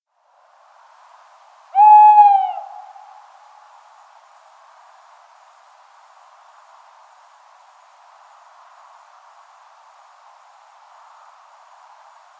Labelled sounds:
Tawny Owl (Strix aluco)
- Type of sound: song
- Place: Riesewohld, Dithmarschen, Schleswig-Holstein, Germany
- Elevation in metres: 55
- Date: 2012-03-08
- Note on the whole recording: in mixed forest; this specimen utters partly only the first part of the normally 2-part song element